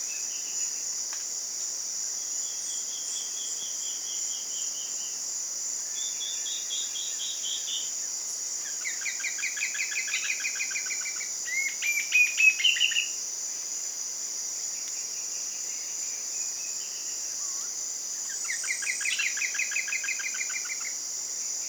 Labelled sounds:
Dusky Antbird (Cercomacroides tyrannina)